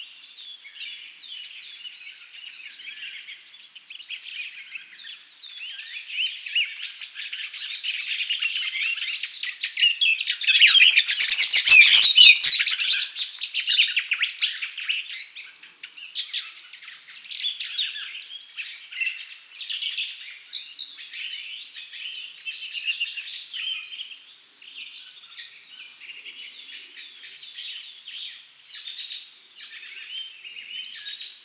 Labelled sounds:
Common Blackbird (Turdus merula)
- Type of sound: call, song
- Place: Bellefontaine, Jura, Bourgogne-Franche-Comté, France
- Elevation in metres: 1300
- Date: 2021-04-19 06:30